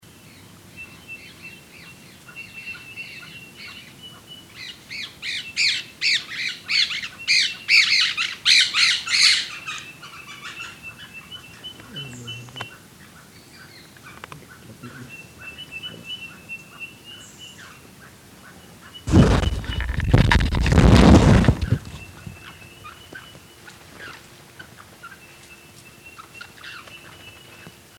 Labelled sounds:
Santa Marta Parakeet (Pyrrhura viridicata)
- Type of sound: call
- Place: Magdalena: San Lorenzo ridge, Sierra Nevada de Santa Marta, Colombia
- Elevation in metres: 2550
- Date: 2007-02-03 07:45
- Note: Bamboo thicket in humid forest. Krabbe (2008) cut 2. Tape reference: A 237-246